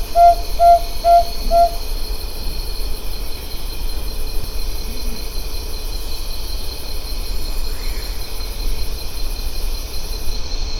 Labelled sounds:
Tawny-bellied Screech Owl (Megascops watsonii)
- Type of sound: song